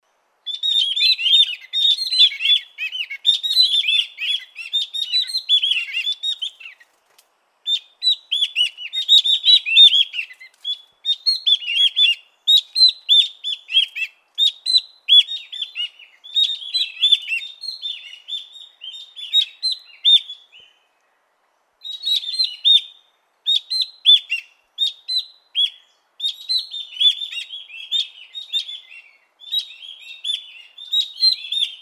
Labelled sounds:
Mountain Wren-Babbler (Gypsophila crassa)
- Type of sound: song
- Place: Mount Kinabalu, Sabah, Borneo, Malaysia
- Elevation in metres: 3600
- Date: 2008-07-03